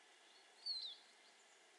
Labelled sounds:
Eurasian Siskin (Spinus spinus)
- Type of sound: flight call
- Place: Kudowa-Zdrój, Powiat kłodzki, Dolnośląskie, Poland
- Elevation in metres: 380
- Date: 2020-11-09 06:50
- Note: automatic recorder SM4